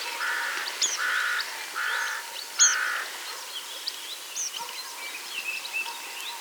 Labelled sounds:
Tree Pipit (Anthus trivialis)
- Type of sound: call, flight call
- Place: Rogliano, Haute-Corse, Corse, France
- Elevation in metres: 0
- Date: 2019-04-12 07:00